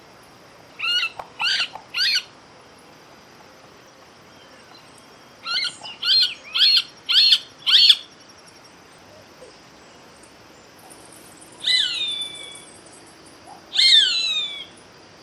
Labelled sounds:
Roadside Hawk (Rupornis magnirostris)
- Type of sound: call, song
- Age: juvenile
- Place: Setor Samambaia, mata seca, perto da UFG-Agronomia, Goiânia-Goiás, Brazil
- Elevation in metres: 750
- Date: 2021-01-26 7:13